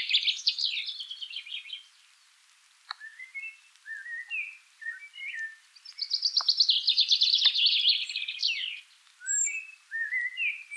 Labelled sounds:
Common Chaffinch (Fringilla coelebs)